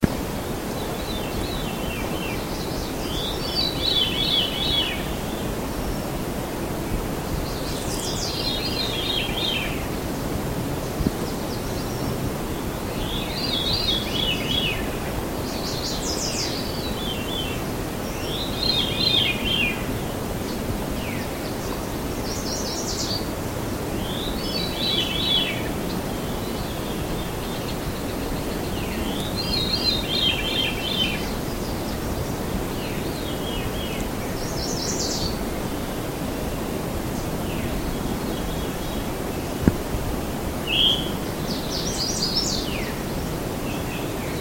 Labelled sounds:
Veery (Catharus fuscescens)
- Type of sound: song
- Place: Bashakill, Sullivan, New York, United States
- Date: 2013-05-27 17:50